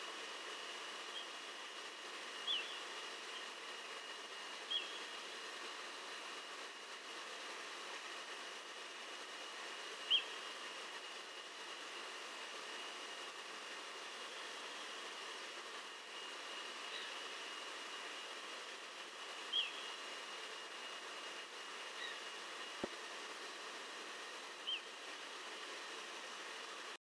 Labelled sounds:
Little Ringed Plover (Charadrius dubius)
- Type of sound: nocturnal flight call
- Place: Plaça Vila VNG - Catalunya, Spain
- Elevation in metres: 20
- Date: 2021-07-06 03:20